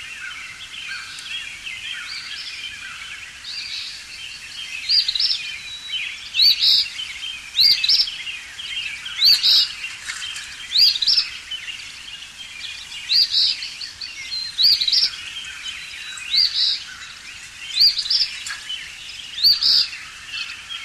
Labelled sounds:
Eastern Phoebe (Sayornis phoebe)
- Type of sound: song